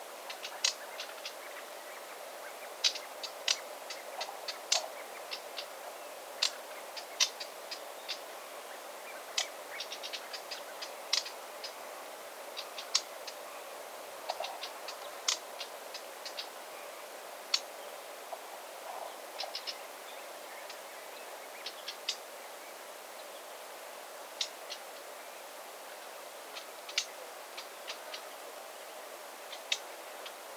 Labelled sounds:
African Reed Warbler (Acrocephalus baeticatus)
- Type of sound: call
- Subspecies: suahelicus
- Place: Malindi, Malindi, Kilifi County, Kenya
- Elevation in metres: 10
- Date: 2022-04-22 10:00
- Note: calls of several "plain reed-warbler-type" birds in mangroves, one carrying nesting material (= resident birds), probably A. baeticatus suahelicus. A. scirpaceus avicenniae could not visually be excluded, but to date not known to be resident this far south